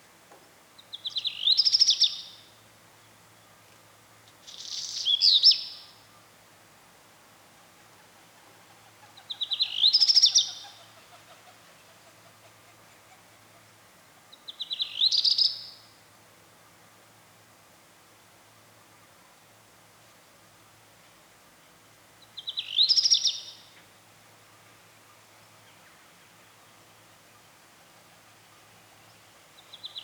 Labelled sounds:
Black Redstart (Phoenicurus ochruros)
- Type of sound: song